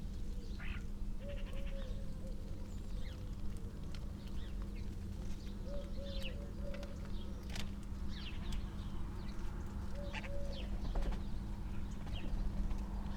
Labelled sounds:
Common Starling (Sturnus vulgaris)